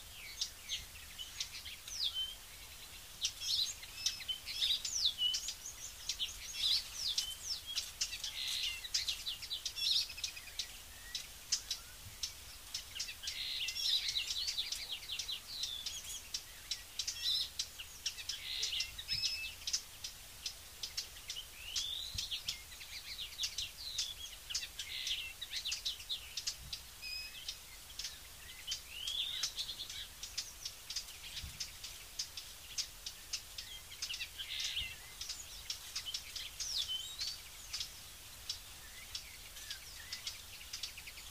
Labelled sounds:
Common Linnet (Linaria cannabina)